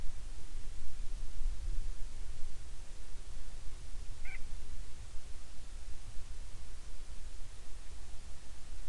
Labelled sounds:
Little Bittern (Ixobrychus minutus)
- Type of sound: nocturnal flight call
- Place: Ripollès (near Valcebollère), Pyrénées-Orientales, Occitanie, France
- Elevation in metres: 2500
- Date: 2021-09-03 00:30